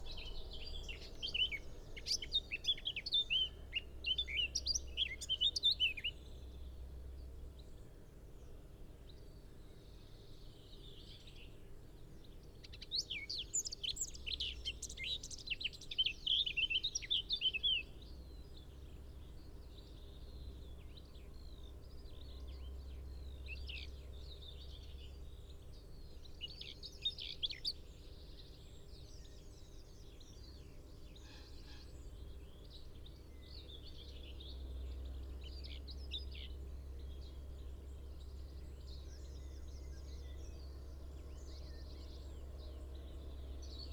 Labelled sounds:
Eurasian Blackcap (Sylvia atricapilla)
- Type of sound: song
- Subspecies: atricapilla
- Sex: male
- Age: adult
- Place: Ryedale District, (near Weaverthorpe), North Yorkshire, England, United Kingdom
- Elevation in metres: 110
- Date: 2022-04-29 07:22